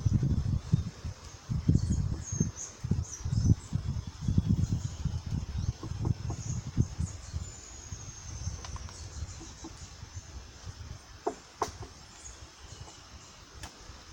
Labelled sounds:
Lineated Woodpecker (Dryocopus lineatus)
- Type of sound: pecking a dry branch while searching for food